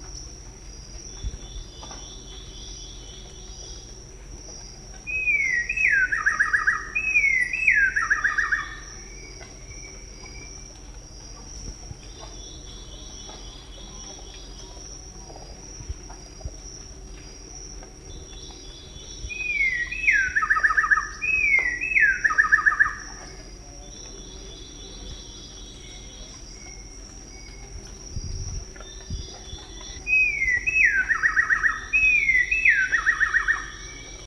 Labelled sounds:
Coraya Wren (Pheugopedius coraya)
- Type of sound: song